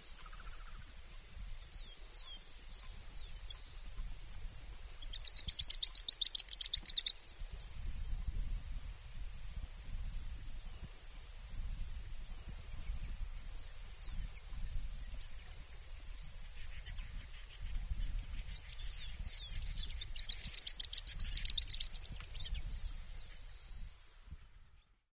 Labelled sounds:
Scale-throated Earthcreeper (Upucerthia dumetaria)
- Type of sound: Song